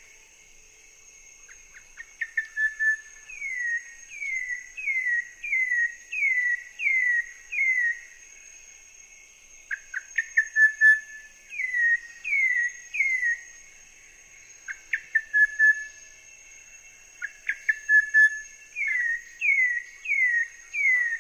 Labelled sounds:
Rufous-winged Illadopsis (Illadopsis rufescens)